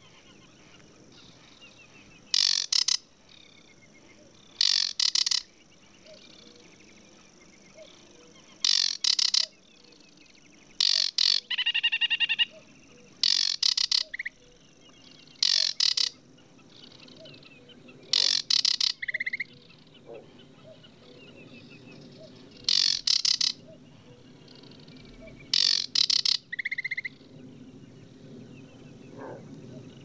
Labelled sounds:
Aquatic Warbler (Acrocephalus paludicola)
- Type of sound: song